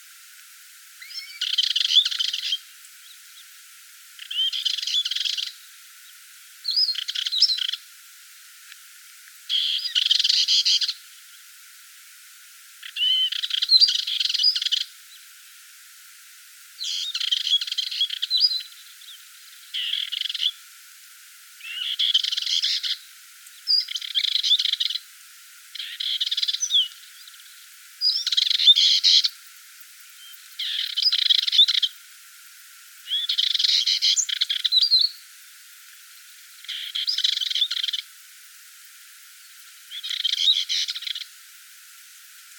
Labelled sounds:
Dartford Warbler (Curruca undata)
- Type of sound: song